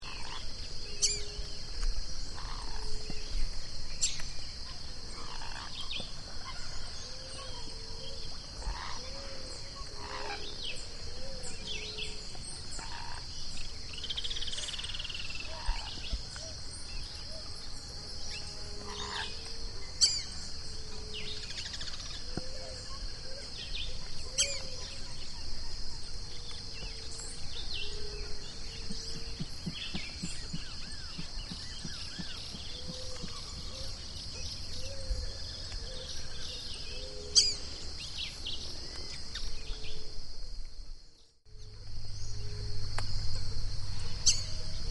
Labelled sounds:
Black-bellied Whistling Duck (Dendrocygna autumnalis)
- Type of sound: call
- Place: Reserva Ecológica de Guapi Açu (REGUA), RJ, Brazil
- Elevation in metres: 30
- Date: 2011-12-03 08:23
- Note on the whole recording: Whistles from a group of ducks in the wetlands. Short break was about 30 secs